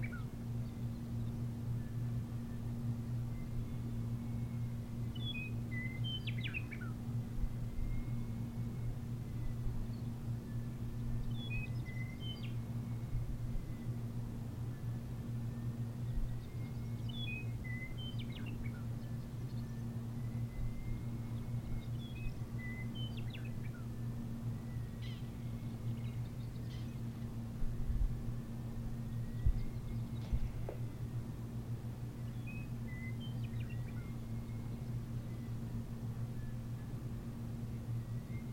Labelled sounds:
Western Meadowlark (Sturnella neglecta)
- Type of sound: song